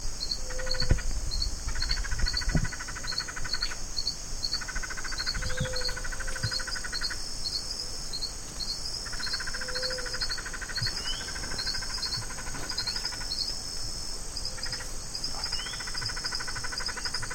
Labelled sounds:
Dusky Spinetail (Synallaxis moesta)
- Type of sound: song
- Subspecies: brunneicaudalis
- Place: South of Miazi, Nangaritza, Zamora Chinchipe, Ecuador
- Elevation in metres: 1000
- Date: 2020-02-01 16:11